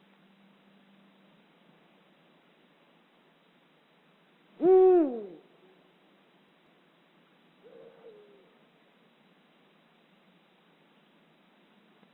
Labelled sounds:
Eurasian Eagle-Owl (Bubo bubo)